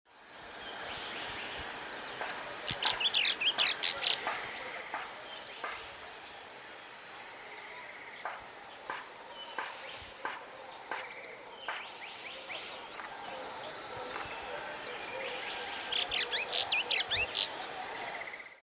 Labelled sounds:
Pale Flycatcher (Melaenornis pallidus)
- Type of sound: song
- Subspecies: murinus
- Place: Endebess, Trans-Nzoia County, Kenya
- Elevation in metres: 1900
- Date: 2017-12-06 07:00